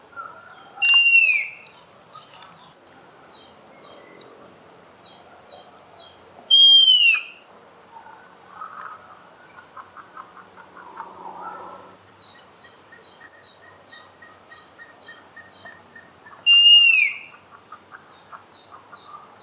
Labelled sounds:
Striped Owl (Asio clamator)
- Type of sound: call, hatchling or nestling
- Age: nestling
- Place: Reserva do Setor Sítio de Recreio Caraíbas-Goiânia, Goiás, Brazil
- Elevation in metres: 750
- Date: 2021-07-22 18:24